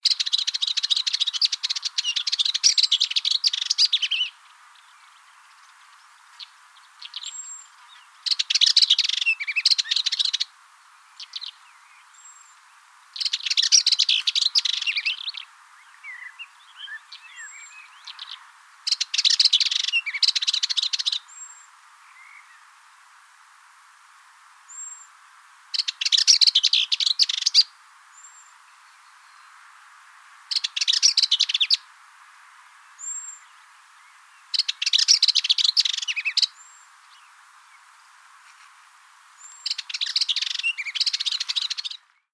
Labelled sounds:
Rüppell's Warbler (Curruca ruppeli)
- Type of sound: song
- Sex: male
- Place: Kavaki, Lesbos, Greece
- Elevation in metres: 10
- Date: 2014-04-21 07:30
- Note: same bird as XC176954, Mediterranean scrubland/maquis vegetation on stony slope near coast